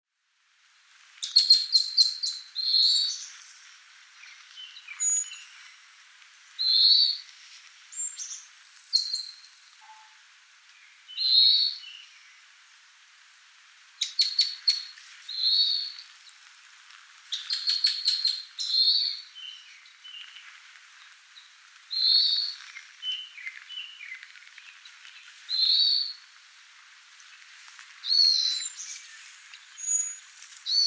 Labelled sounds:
Grey-capped Greenfinch (Chloris sinica)
- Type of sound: call, song
- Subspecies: sinica
- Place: Cape Nanhui, China
- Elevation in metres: 0
- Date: 2020-05-03 12:00